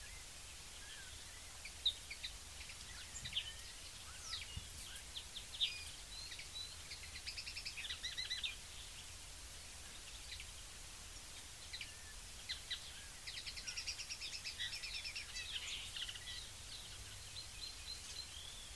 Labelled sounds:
Common Linnet (Linaria cannabina)